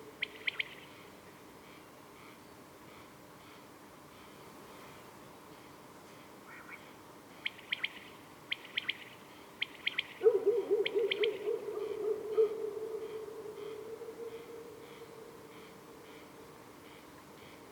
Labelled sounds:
Common Quail (Coturnix coturnix)
- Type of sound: song